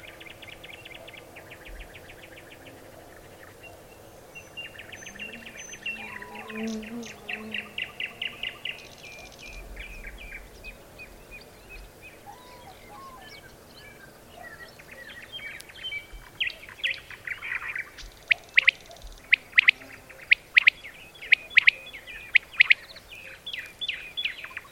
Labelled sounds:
Common Quail (Coturnix coturnix)
- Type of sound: song